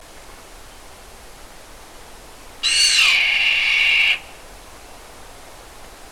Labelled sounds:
Yellow-headed Caracara (Milvago chimachima)
- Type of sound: call
- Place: Dinira National Park, Lara 2400 -, Venezuela
- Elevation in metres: 2600
- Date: 2000-07-24 13:00